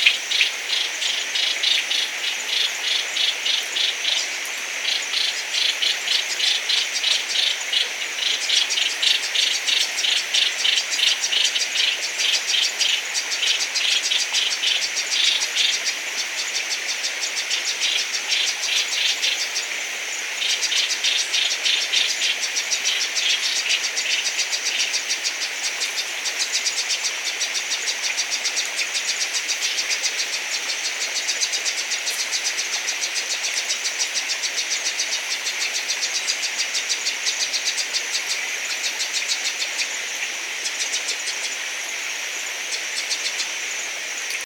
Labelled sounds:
Placid Greenbul (Phyllastrephus placidus)
- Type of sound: call